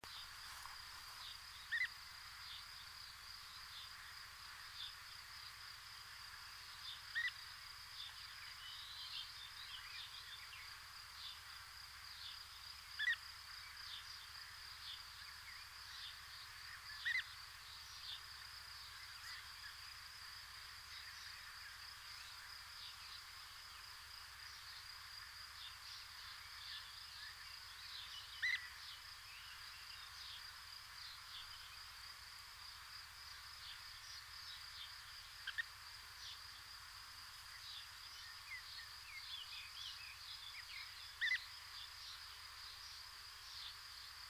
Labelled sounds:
European Bee-eater (Merops apiaster)
- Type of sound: call
- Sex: female
- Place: Gmina Rząśnik (near Wincentowo), Wyszków County, Masovian Voivodeship, Poland
- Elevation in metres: 90
- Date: 2014-06-07 17:30